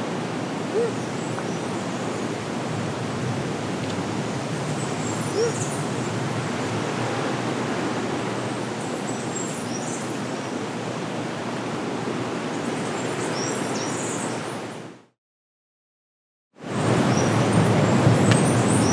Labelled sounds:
Trinidad Motmot (Momotus bahamensis)
- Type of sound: song